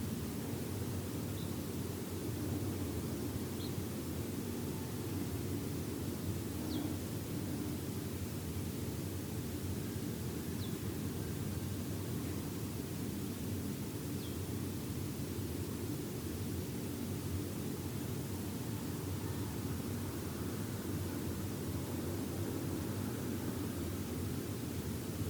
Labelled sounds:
Ortolan Bunting (Emberiza hortulana)